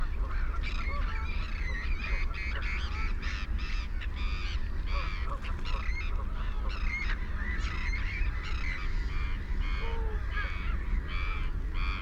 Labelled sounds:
Sandwich Tern (Thalasseus sandvicensis)
- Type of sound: call, flight call
- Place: Suffolk Coastal District, Suffolk, England, United Kingdom
- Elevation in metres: 0
- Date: 2005-04-21 20:26